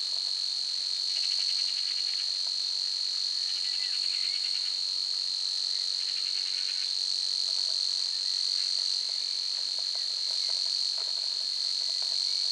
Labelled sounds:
Savi's Warbler (Locustella luscinioides)